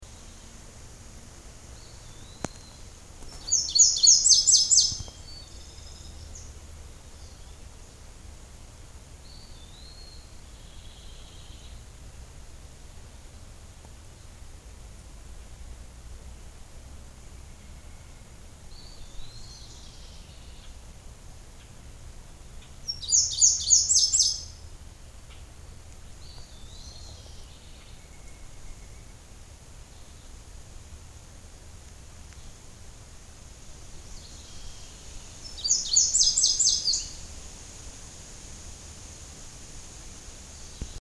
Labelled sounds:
Indigo Bunting (Passerina cyanea)
- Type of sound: song
- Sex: male
- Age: adult
- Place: Stanley (near Fargo), Cass County, North Dakota, United States
- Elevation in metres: 280
- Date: 2021-06-21 09:30